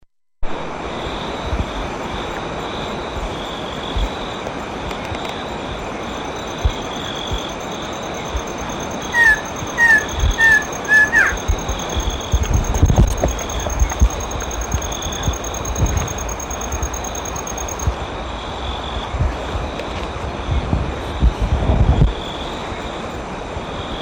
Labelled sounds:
Mouse-colored Antshrike (Thamnophilus murinus)
- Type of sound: song
- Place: Pumarinri Huallaga Lodge, Shapaja Road, near Tarapoto, Peru
- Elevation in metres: 260
- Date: 2007-10-10 06:45